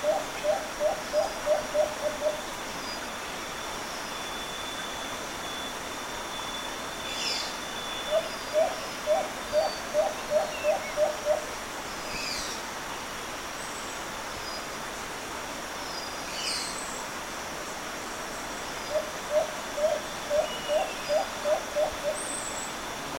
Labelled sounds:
White-eared Brown Dove (Phapitreron leucotis)
- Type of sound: song